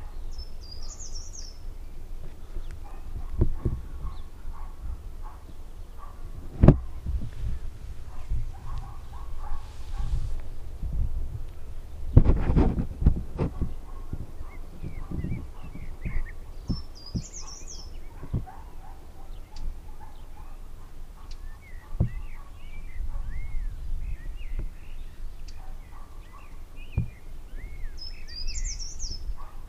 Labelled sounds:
Short-toed Treecreeper (Certhia brachydactyla)
- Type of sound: song